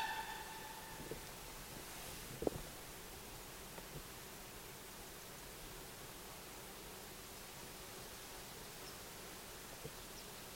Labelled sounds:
Common Crane (Grus grus)
- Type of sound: call